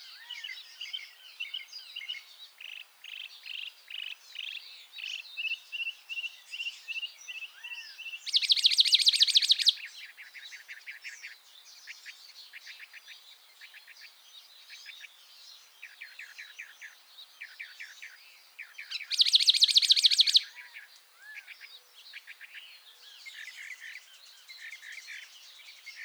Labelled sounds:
Canyon Towhee (Melozone fusca)
- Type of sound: song